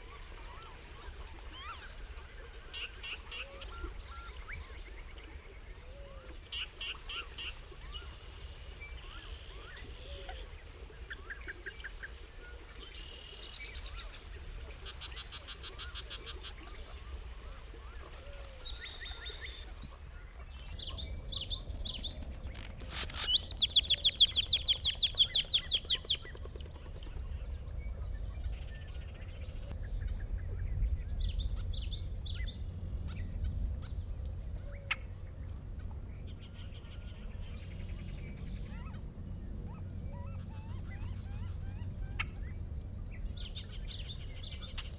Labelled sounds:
Great-tailed Grackle (Quiscalus mexicanus)
- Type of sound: call
- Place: New Mexico (near San Antonio), Socorro County, New Mexico, United States
- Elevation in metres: 1400
- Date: 2017-05-07 09:00
- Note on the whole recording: Bosque del Apache National Wildlife Refuge floods low-lying fields in Spring. The varied riparian habitat has hosted 397 species as of the newest checklist. Grackles are trying to establish nest sites in the same marsh area as the Red-winged Blackbirds